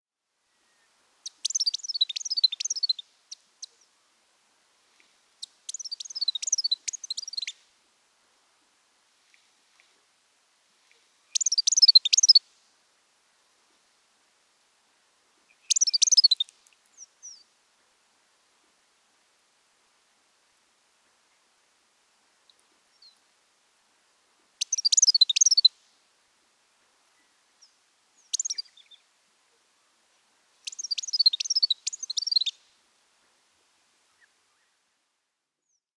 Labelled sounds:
Yellow-rumped Thornbill (Acanthiza chrysorrhoa)
- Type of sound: call, song
- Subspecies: leighi
- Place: Bowra Station, near Cunnamulla, Queensland, Australia
- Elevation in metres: 200
- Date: 2018-08-20 16:30